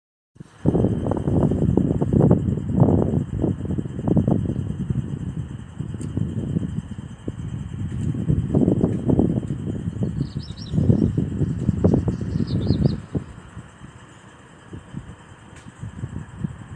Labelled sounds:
Black Redstart (Phoenicurus ochruros)
- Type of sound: song
- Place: Stockholm, Stockholm Municipality, Stockholms län, Sweden
- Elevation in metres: 30
- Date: 2020-06-12 05:30